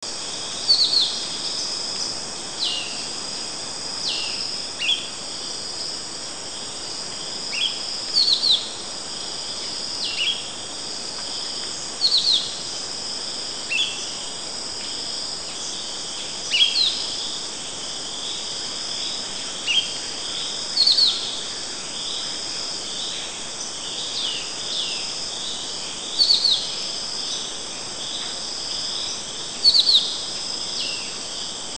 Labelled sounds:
Red-billed Pied Tanager (Lamprospiza melanoleuca)
- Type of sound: call
- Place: Chullajchaqui logging camp - near Tahuamanu (Madre de Dios), Peru
- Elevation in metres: 375
- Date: 2008-07-13 15:00
- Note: Pair calling each other (¿duet singing?)